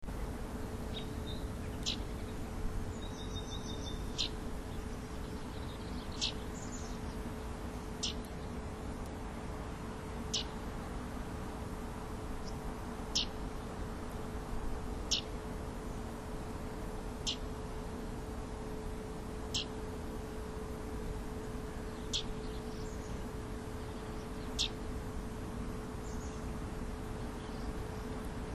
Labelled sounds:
Common Yellowthroat (Geothlypis trichas)
- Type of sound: call
- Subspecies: arizela
- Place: Canada Swan Lake, Victoria, British Columbia, Canada
- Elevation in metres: 10
- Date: 2010-08-29 08:40